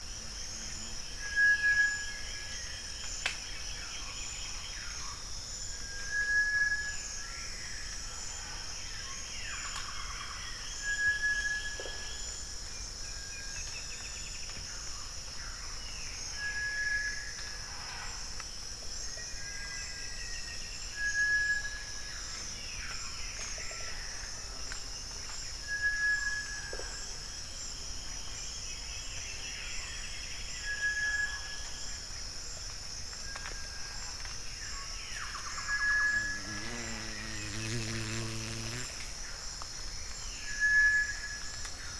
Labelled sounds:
Cinereous Tinamou (Crypturellus cinereus)
- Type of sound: song
- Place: Carajás, Salobo area, Pará, Brazil
- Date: 2005-01-12 08:30
- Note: ID certainty 100%. (Archiv. tape 352 side B track 13 seq. A)